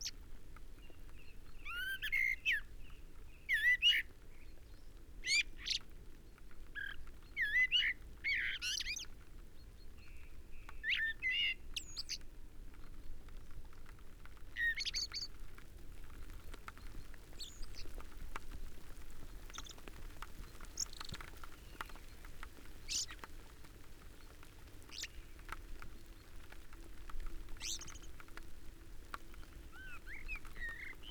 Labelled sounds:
Common Blackbird (Turdus merula)
- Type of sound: call, song, subsong
- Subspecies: merula
- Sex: male
- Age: adult
- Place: Ryedale District, (near Helperthorpe), North Yorkshire, England, United Kingdom
- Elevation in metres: 90
- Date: 2020-03-30 07:15
- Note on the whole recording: Blackbird song ... dpa 4060s in parabolic to MixPre3 ... not filtered ... background noise ... rain